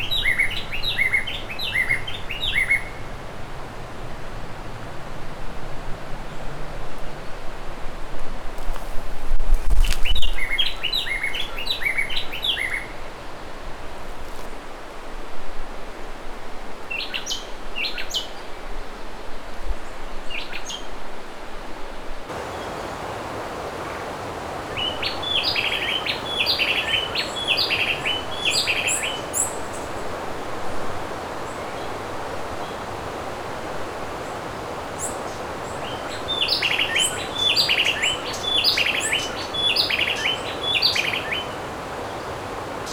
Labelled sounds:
Bay Wren (Cantorchilus nigricapillus)
- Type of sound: song